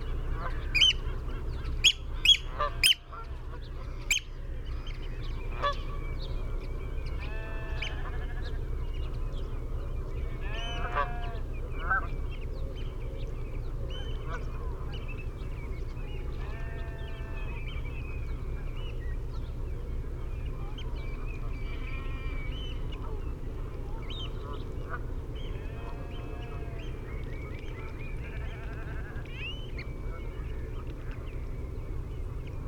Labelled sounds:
Canada Goose (Branta canadensis)
- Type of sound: call